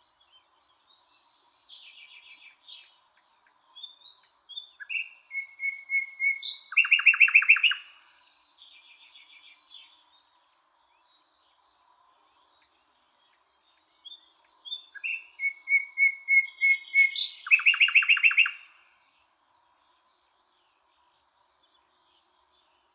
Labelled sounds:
Common Nightingale (Luscinia megarhynchos)
- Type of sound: song